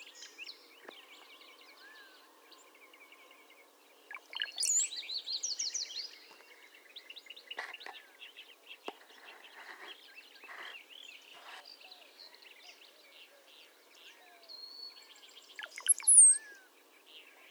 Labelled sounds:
Brown-headed Cowbird (Molothrus ater)